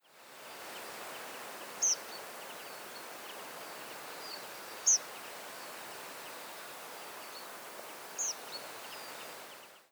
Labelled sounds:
Tree Pipit (Anthus trivialis)
- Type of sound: flight call
- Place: Kalana, Hiiumaa vald, Hiiu maakond, Estonia
- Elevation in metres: 0
- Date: 2020-05-09 07:00
- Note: Migrant on a headland